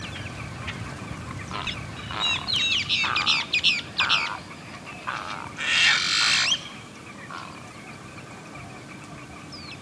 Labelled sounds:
Great Egret (Ardea alba)
- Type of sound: call
- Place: Manzanillo Airport Marshes, Colima, Mexico
- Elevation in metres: 0
- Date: 2002-03-27 17:30
- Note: ID certainty 100%. (Archiv. tape 143 side A track 15 seq. B)